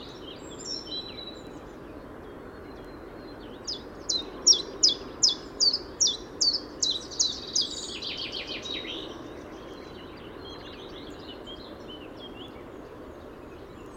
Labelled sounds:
Common Chiffchaff (Phylloscopus collybita)
- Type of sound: song